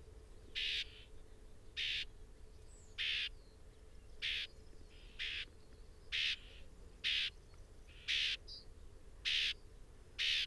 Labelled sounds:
Common Whitethroat (Curruca communis)
- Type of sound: call